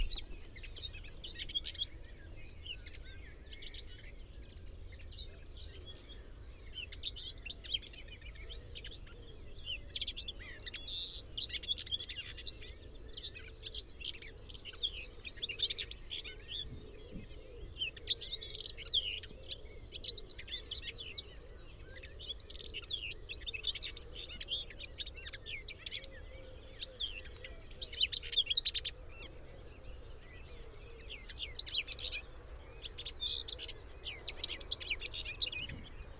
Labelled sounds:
Common Whitethroat (Curruca communis)
- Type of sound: call
- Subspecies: communis
- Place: Ryedale District (near Helperthorpe), North Yorkshire, England, United Kingdom
- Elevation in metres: 80
- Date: 2022-05-06 08:49